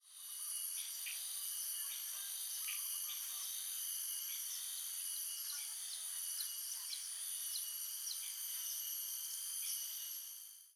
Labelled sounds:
Slaty-breasted Rail (Lewinia striata)
- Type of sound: call
- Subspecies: gularis
- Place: Singapore
- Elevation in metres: 0
- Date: 2022-07-03 09:30